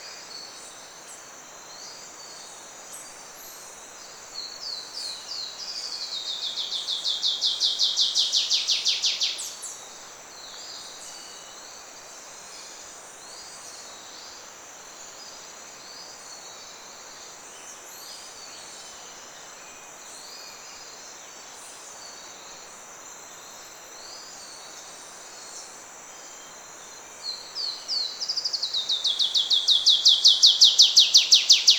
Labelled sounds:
Buff-rumped Warbler (Myiothlypis fulvicauda)
- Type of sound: song